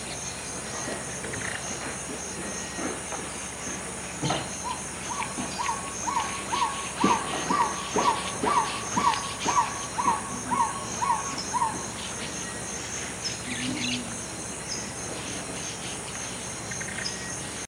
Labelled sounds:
Black-tailed Trogon (Trogon melanurus)